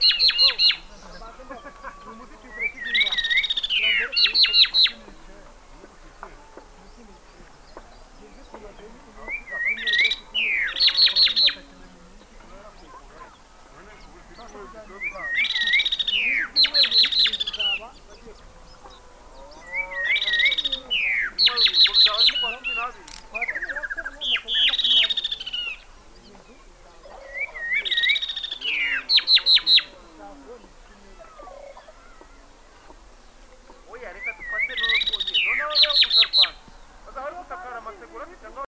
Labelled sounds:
Grey-capped Warbler (Eminia lepida)